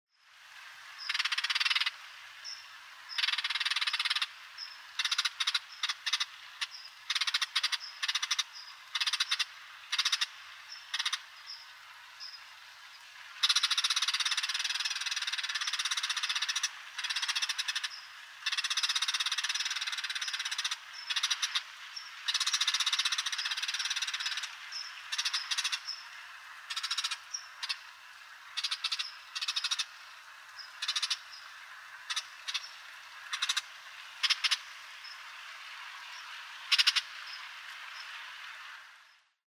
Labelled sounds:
Hooded Oriole (Icterus cucullatus)
- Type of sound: call
- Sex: male
- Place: Valley Center, San Diego County, California, United States
- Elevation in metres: 500
- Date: 2013-04-06 19:23
- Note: calling from a palm tree where I presume it was nesting, female nearby